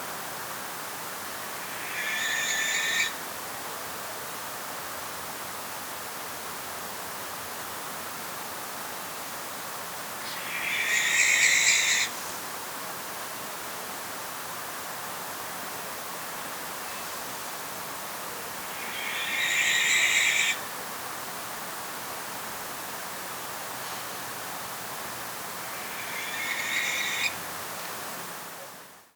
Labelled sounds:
Western Barn Owl (Tyto alba)
- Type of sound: flight call